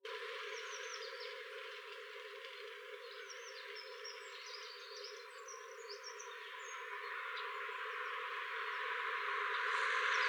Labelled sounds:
Eurasian Wren (Troglodytes troglodytes)
- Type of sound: song
- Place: Bobingen / Schwettinger -in Bayern, Germany
- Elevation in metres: 516
- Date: 2022-02-13